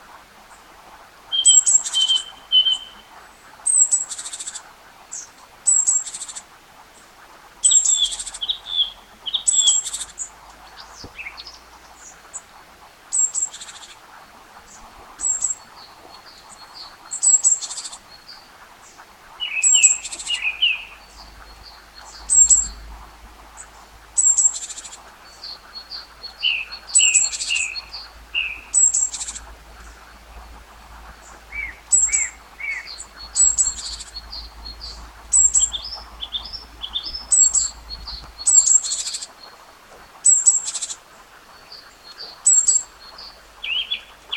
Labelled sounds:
Great Tit (Parus major)
- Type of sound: call